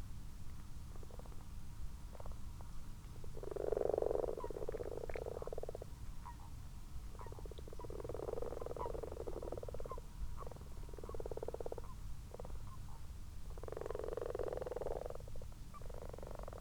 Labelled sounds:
Common Frog (Rana temporaria)
- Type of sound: advertisement call